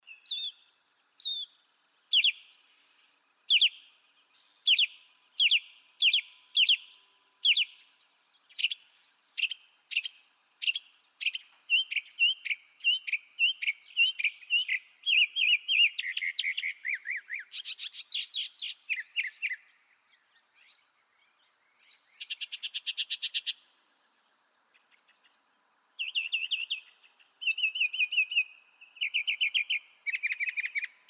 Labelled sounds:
Northern Mockingbird (Mimus polyglottos)
- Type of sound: song
- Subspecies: polyglottos
- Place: Point Loma, San Diego, California, United States
- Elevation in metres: 100
- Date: 1995-05-24